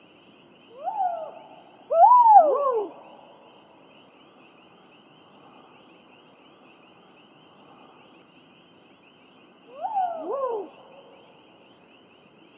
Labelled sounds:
African Wood Owl (Strix woodfordii)